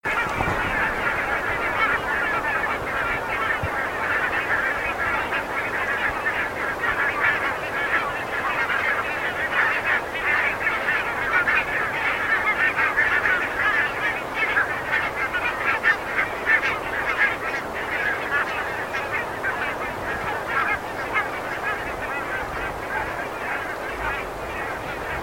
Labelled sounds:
Barnacle Goose (Branta leucopsis)
- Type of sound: flight call
- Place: Gedser, Kroghage, Denmark
- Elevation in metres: 3
- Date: 2017-11-04 09:55
- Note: Call from birds (flock) - wintering area. Filtering option 'high pass' used in Audacity. In addition, a volume increase applied